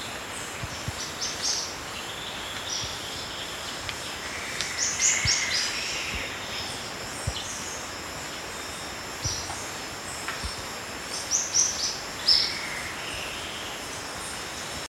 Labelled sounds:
Plain Xenops (Xenops minutus)
- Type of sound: song